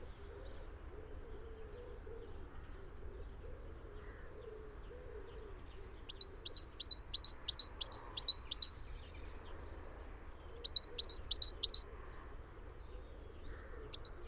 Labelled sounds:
Great Tit (Parus major)
- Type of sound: call